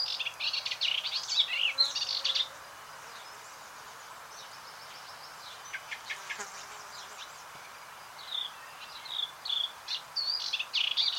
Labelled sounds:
Melodious Warbler (Hippolais polyglotta)
- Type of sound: song